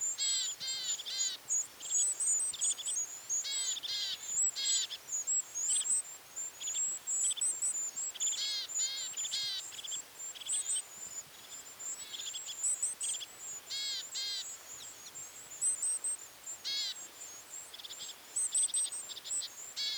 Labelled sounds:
European Crested Tit (Lophophanes cristatus)